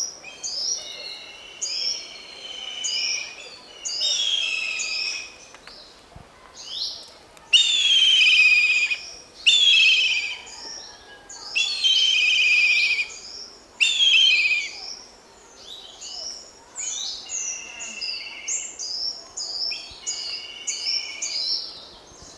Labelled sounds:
Yellow-billed Kite (Milvus aegyptius)
- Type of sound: call